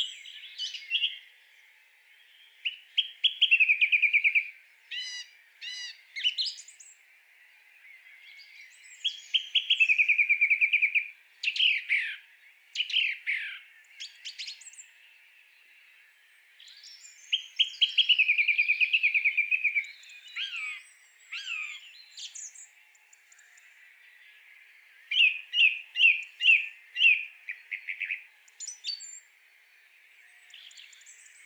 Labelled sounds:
Song Thrush (Turdus philomelos)
- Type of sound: song